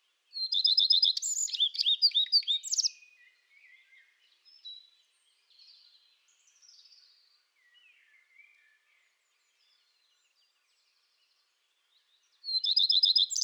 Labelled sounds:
Common Redstart (Phoenicurus phoenicurus)
- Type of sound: song